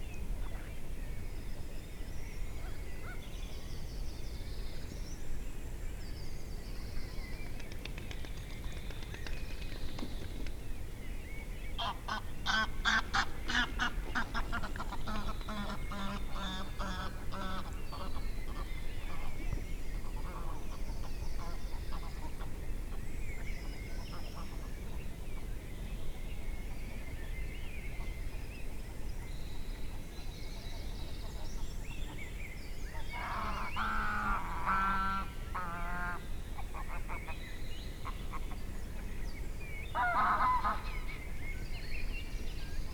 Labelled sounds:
Greylag Goose (Anser anser)
- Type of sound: call